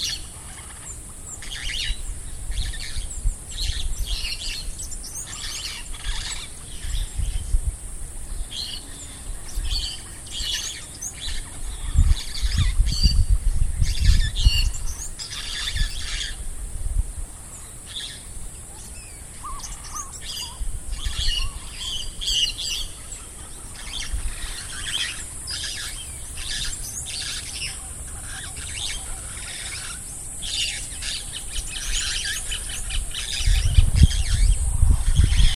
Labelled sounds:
Long-tailed Glossy Starling (Lamprotornis caudatus)
- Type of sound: call